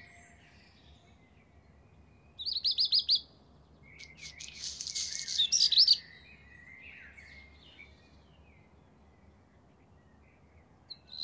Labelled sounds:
Black Redstart (Phoenicurus ochruros)
- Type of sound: song